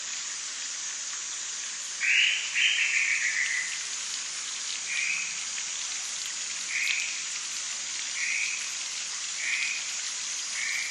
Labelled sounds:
Tataupa Tinamou (Crypturellus tataupa)
- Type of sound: call, song
- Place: Sesmarias, Ubatuba, São Paulo, Brazil
- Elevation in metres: 320
- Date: 2016-12-29 10:31
- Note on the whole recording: Ave descoberta ao acaso , durante o retorno de uma trilha entre encostas , numa área onde passa um pequeno córrego encachoeirado , no bairro Sesmarias . A ave vocalizou espontaneamente , porém apesar dos esforços , não foi visualizada . Trata-se de espécie rara no município , pois há poucos registros dela , tanto no Wikiaves , como no Xeno-canto . São duas gravações feitas em tempos diferentes , mas as misturei para criar uma só . Era um dia de céu azul com nuvens esparsas , típico de verão